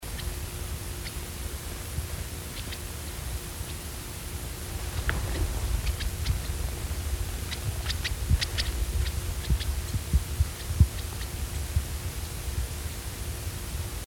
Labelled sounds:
Puna Pipit (Anthus brevirostris)
- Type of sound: flight call
- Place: Jujuy: Laguna de Pozuelo, Argentina
- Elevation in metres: 3680
- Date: 2009-03-21 10:45
- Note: Tape ref. B 194, 199-200